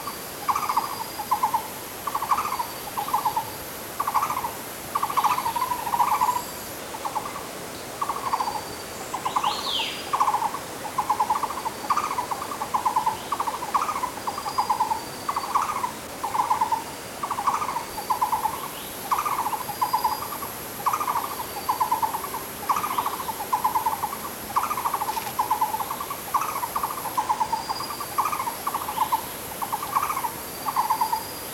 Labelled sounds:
Taiwan Barbet (Psilopogon nuchalis)
- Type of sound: song